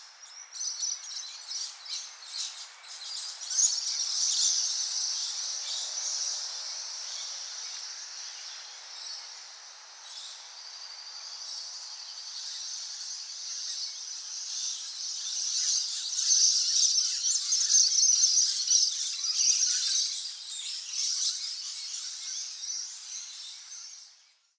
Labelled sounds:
Scaly-breasted Lorikeet (Trichoglossus chlorolepidotus)